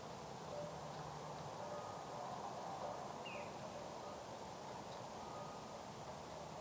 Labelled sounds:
Eurasian Dotterel (Charadrius morinellus)
- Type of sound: nocturnal flight call
- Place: Bolquère, Pyrénées-Orientales, Occitanie, France
- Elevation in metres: 1700
- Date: 2021-08-26 03:30